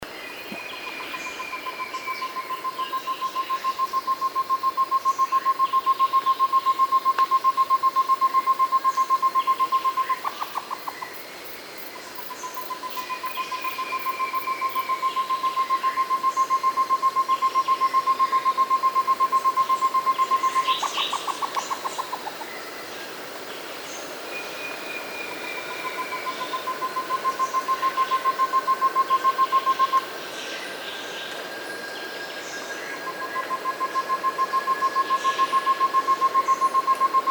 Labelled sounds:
Short-tailed Antthrush (Chamaeza campanisona)
- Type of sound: song
- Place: Intervales State Park. Carmo road, Brazil
- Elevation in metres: 900
- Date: 2004-04-07 07:56
- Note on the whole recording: humid forest - same bird as recorded in XC342257